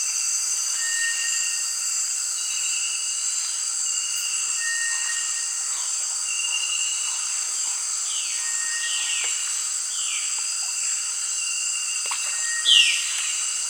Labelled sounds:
Cinereous Tinamou (Crypturellus cinereus)
- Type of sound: song
- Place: Sani lodge, Napo, Ecuador
- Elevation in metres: 220
- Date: 2012-04-01 17:58
- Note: song of one bird at dusk